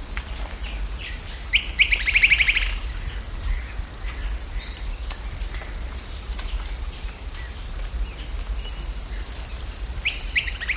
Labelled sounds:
Brown-rumped Foliage-gleaner (Automolus melanopezus)
- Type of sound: song